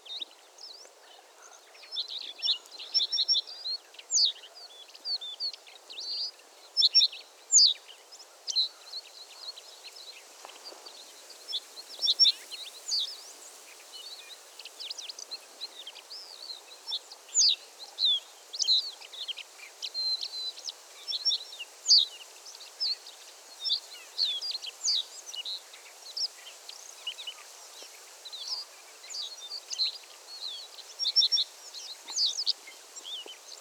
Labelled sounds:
Common Reed Bunting (Emberiza schoeniclus)
- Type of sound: song